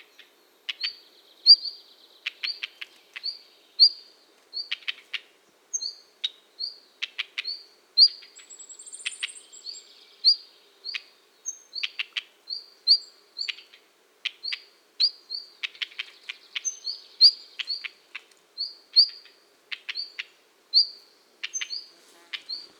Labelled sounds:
Red-flanked Bluetail (Tarsiger cyanurus)
- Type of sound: call